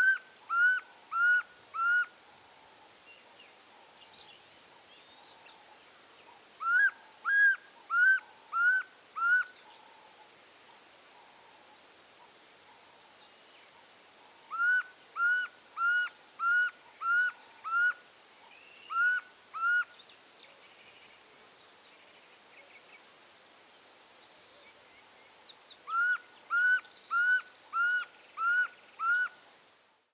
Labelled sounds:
Common Scimitarbill (Rhinopomastus cyanomelas)
- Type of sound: song